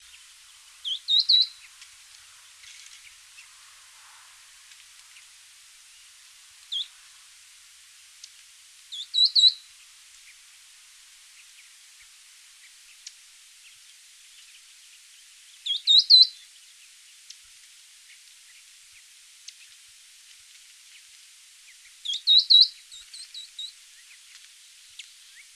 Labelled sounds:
Verdin (Auriparus flaviceps)
- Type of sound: song
- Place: Anza-Borrego desert, CA, United States
- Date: 2007-02-20 07:20
- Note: ID certainty 100%. (Archiv. tape 500 side A track 460 seq. A)